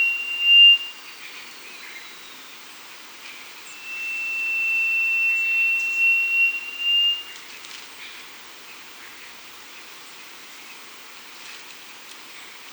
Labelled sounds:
Black-and-gold Cotinga (Lipaugus ater)
- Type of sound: song